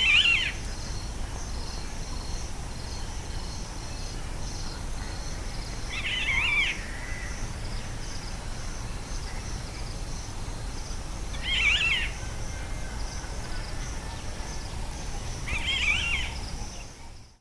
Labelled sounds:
African Golden Oriole (Oriolus auratus)
- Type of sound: call